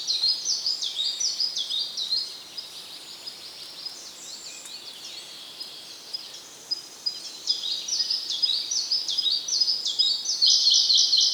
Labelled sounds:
Common Chiffchaff (Phylloscopus collybita)
- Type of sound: song